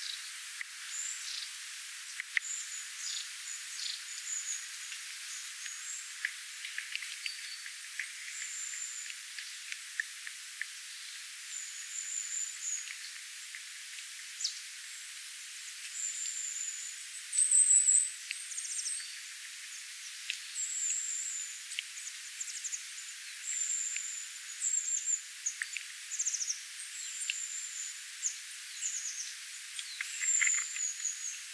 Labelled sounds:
Long-tailed Tit (Aegithalos caudatus)